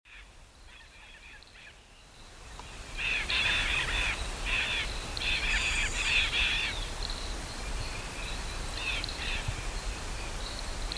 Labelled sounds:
Golden-plumed Parakeet (Leptosittaca branickii)
- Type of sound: call
- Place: Área La Ceja/Toche, Colombia
- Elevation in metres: 2800
- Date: 1998-06-17